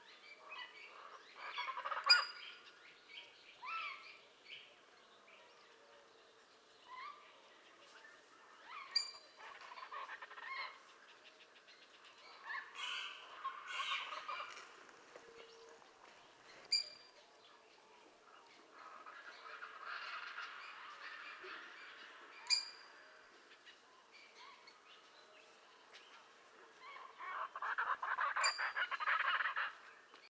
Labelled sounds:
Rufous-bellied Chachalaca (Ortalis wagleri)
- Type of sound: song